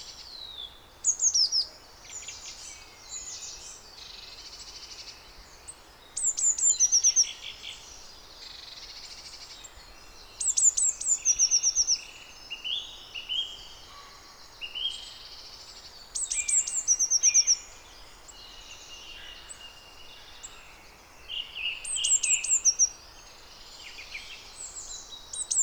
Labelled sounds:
Eurasian Blue Tit (Cyanistes caeruleus)